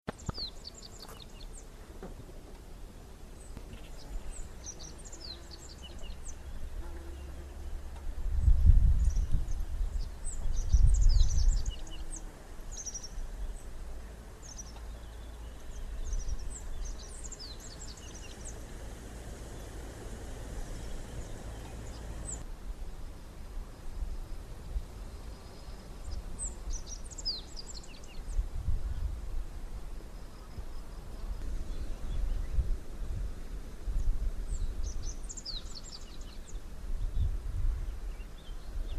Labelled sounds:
Rock Bunting (Emberiza cia)
- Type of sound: song
- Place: Santo André, Montalegre, Vila Real, Portugal
- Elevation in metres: 850
- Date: 2018-07-08 11:33